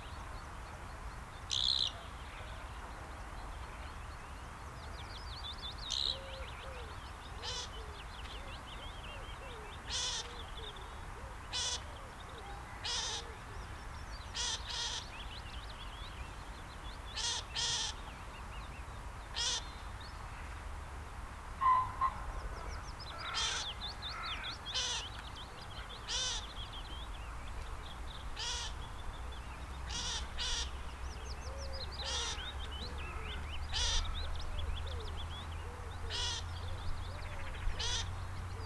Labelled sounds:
Great Grey Shrike (Lanius excubitor)